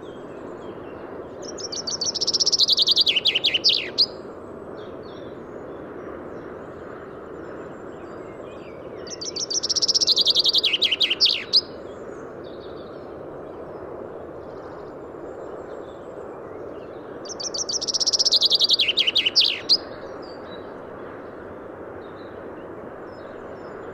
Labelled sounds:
Common Chaffinch (Fringilla coelebs)
- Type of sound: song